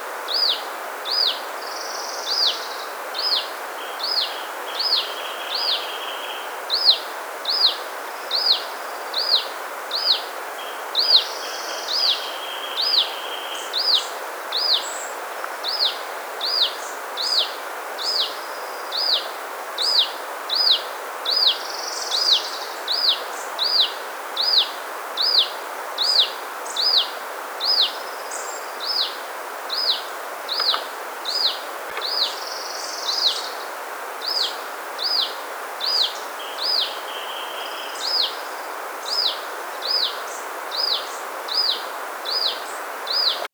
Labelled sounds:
Hutton's Vireo (Vireo huttoni)
- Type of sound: song